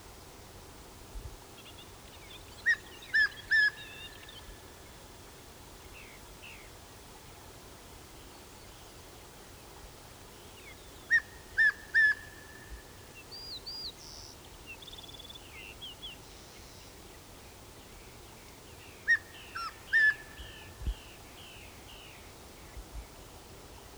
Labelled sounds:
Tawny Antpitta (Grallaria quitensis)
- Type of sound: song